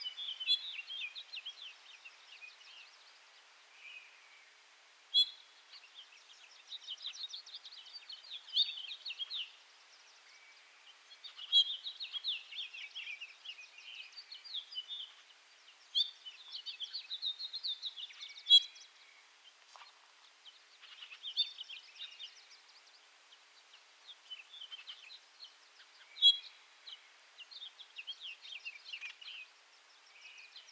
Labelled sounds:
Hooded Oriole (Icterus cucullatus)
- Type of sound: call